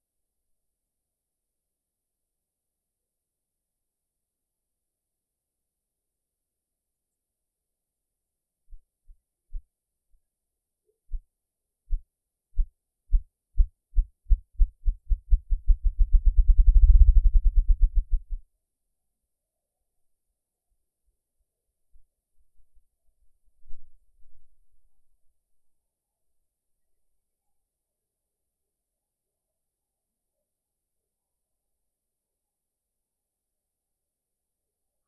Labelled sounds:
Ruffed Grouse (Bonasa umbellus)
- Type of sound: drumming